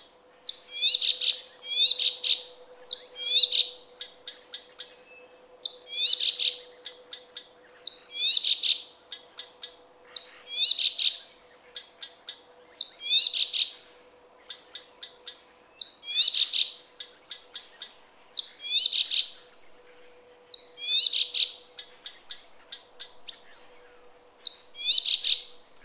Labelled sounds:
Blyth's Reed Warbler (Acrocephalus dumetorum)